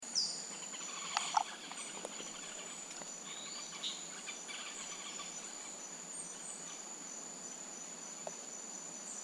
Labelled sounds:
Ochre-marked Parakeet (Pyrrhura cruentata)
- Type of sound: flight call
- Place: Estação Veracruz, Porto Seguro, BA, Brazil
- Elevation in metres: 70
- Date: 2013-05-16 13:30
- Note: FNJV 30100 - Casa da Floresta